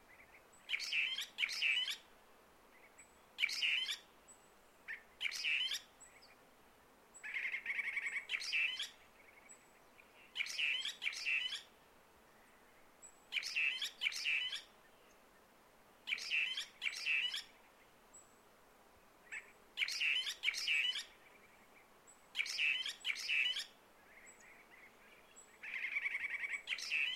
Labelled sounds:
Reunion Bulbul (Hypsipetes borbonicus)
- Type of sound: song
- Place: La Roche Ecrite Nature Reserve, Réunion, France
- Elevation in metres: 1500
- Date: 2019-03-04 16:00